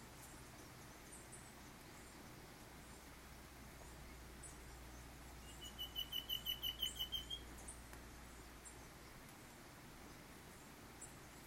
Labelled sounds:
Rufous-breasted Antpitta (Grallaricula leymebambae)
- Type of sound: song